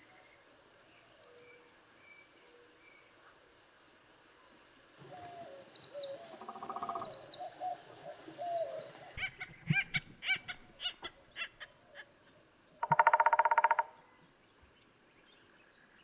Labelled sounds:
Acorn Woodpecker (Melanerpes formicivorus)